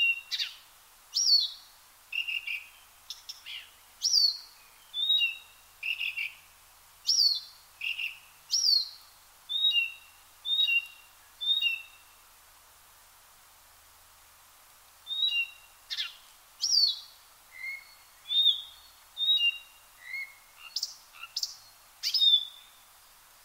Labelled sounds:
Blyth's Reed Warbler (Acrocephalus dumetorum)